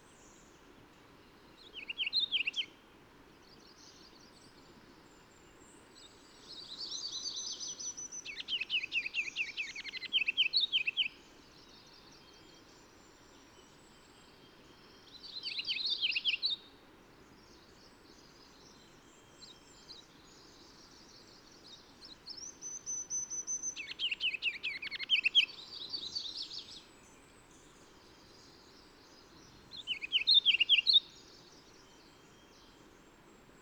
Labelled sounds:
Ruby-crowned Kinglet (Corthylio calendula)
- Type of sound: song